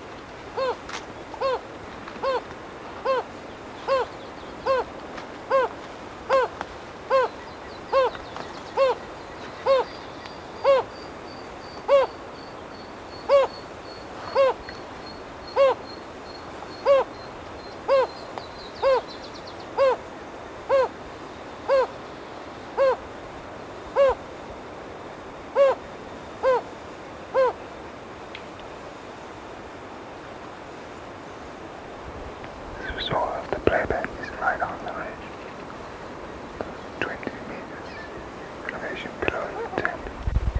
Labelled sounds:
Jocotoco Antpitta (Grallaria ridgelyi)